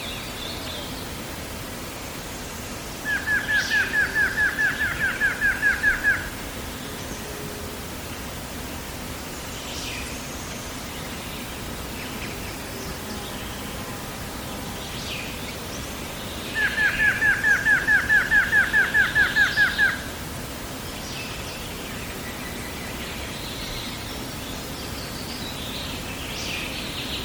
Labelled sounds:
Variable Antshrike (Thamnophilus caerulescens)
- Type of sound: song